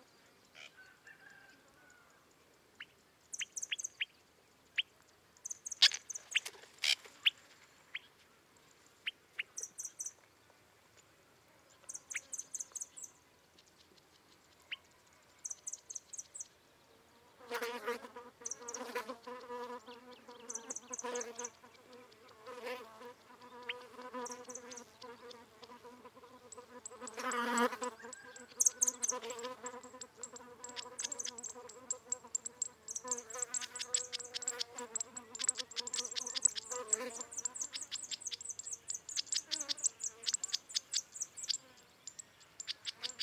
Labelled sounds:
Madagascar Cisticola (Cisticola cherina)
- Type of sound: song